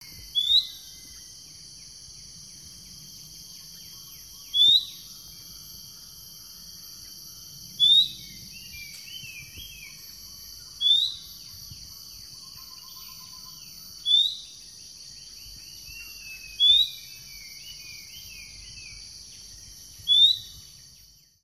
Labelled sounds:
Malayan Black-capped Babbler (Pellorneum nigrocapitatum)
- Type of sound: call
- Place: Bukit Rengit, Pahang, Malaysia
- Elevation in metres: 50
- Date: 2008-10-27 07:41